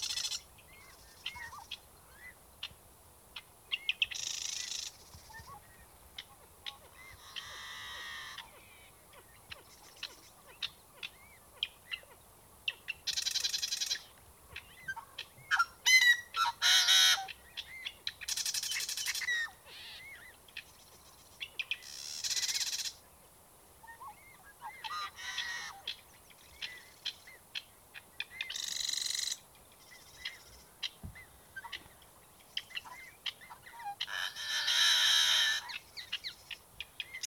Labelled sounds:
Yellow-headed Blackbird (Xanthocephalus xanthocephalus)
- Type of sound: song